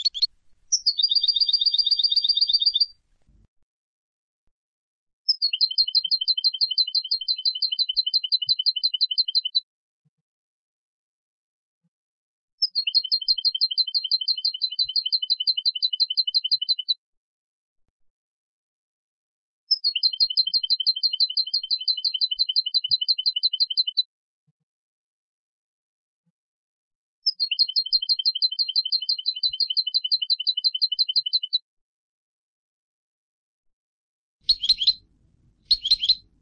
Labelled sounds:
European Goldfinch (Carduelis carduelis)
- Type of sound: song